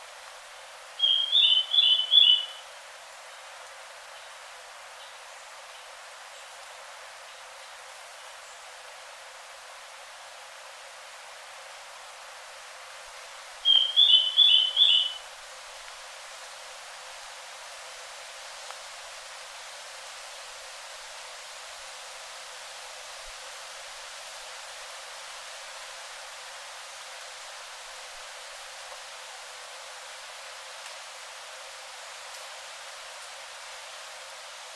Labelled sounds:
Willis's Antbird (Cercomacroides laeta)
- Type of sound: duet, song
- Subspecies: sabinoi
- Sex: female, male
- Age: adult
- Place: RPPN Gargaú, Santa Rita-PB, Paraíba, Brazil
- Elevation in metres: 30
- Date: 2022-08-16 05:30